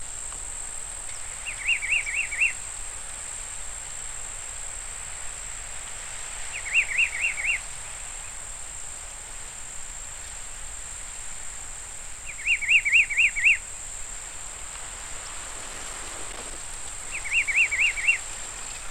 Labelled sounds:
Rufous-browed Peppershrike (Cyclarhis gujanensis)
- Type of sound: song
- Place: Mostardas area, Rio Grande do Sul, Brazil
- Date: 2005-08-03 10:00
- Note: ID certainty 90%. (Archiv. tape 379 side B track 36 seq. A)